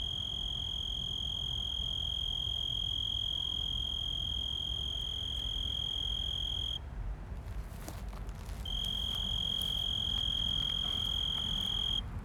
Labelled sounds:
Oecanthus dulcisonans
- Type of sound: calling song